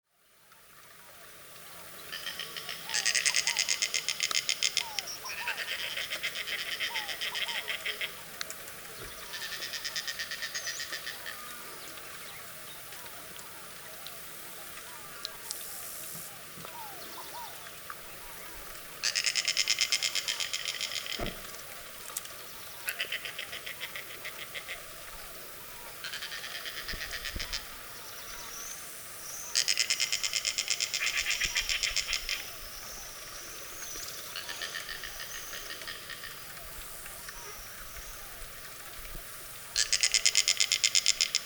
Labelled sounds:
Snail Kite (Rostrhamus sociabilis)
- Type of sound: chamado
- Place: Fazendas, Sobral-CE, Ceará, Brazil
- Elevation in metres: 75
- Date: 2017-05-01 12:30
- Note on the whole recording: remarks:6 indivíduos visualizados; habitat:Caatinga; recorder:Sony PCM-M10; microphone:Não; volume setting:8.; weather:Ensolarado